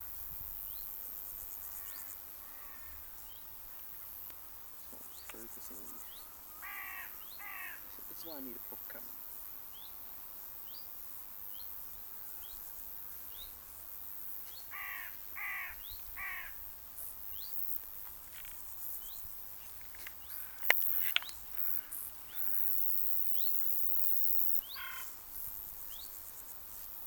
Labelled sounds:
Common Chiffchaff (Phylloscopus collybita)
- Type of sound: call, 'hweet' call
- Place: Great Britain (near Wallington), Greater London, England, United Kingdom
- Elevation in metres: 80
- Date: 2020-07-22 11:29